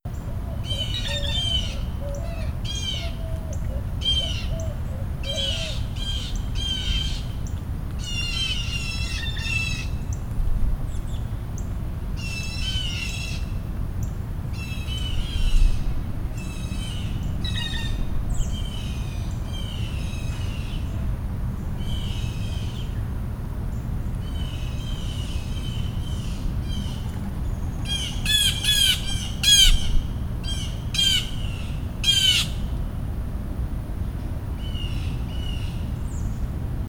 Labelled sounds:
Blue Jay (Cyanocitta cristata)
- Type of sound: song
- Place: Texas (near Houston), Harris County, Texas, United States
- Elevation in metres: 10
- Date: 2017-07-15 07:00
- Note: Both the airy and jay calls were voiced by this raucous group. Recording was normalized to -3 dB